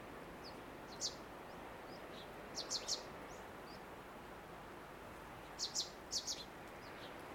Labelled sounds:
Sudan Golden Sparrow (Passer luteus)
- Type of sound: call
- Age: adult
- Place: Arrondissement de Quimper (near Île de Sein), Finistere, Brittany, France
- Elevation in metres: 0
- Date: 2023-09-11 09:30